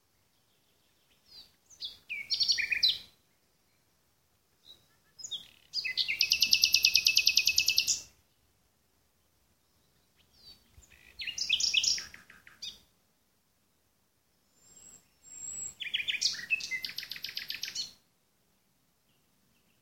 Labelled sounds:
Common Nightingale (Luscinia megarhynchos)
- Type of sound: song